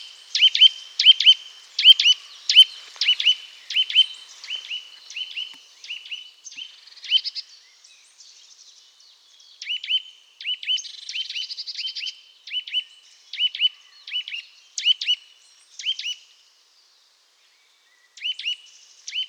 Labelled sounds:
Eurasian Nuthatch (Sitta europaea)
- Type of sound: call, douit
- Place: Moisson, Yvelines, Île-de-France, France
- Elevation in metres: 30
- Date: 2020-03-14 07:30